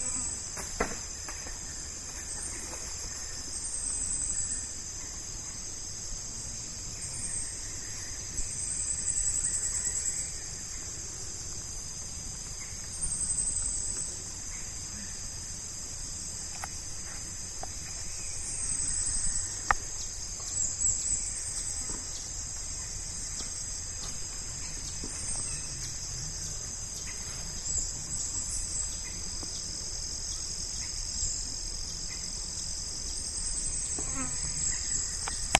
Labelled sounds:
Black Sunbird (Leptocoma aspasia)
- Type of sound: song
- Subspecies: porphyrolaema
- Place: Palau Batudaka, Togian Islands, nr Taningkola, Indonesia
- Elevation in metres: 80
- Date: 2011-06-22 11:20